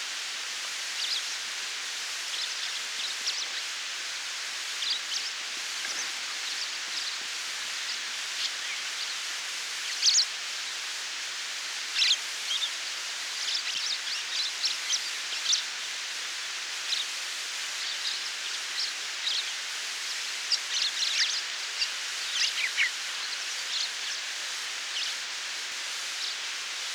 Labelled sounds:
Orange-fronted Yellow Finch (Sicalis columbiana)
- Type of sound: call, subsong
- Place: Rio Araguaia, Parque Estadual do Cantão, Pium, Tocantins, Brazil
- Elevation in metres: 160
- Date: 2000-01-20 9:11
- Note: DCB 303-5b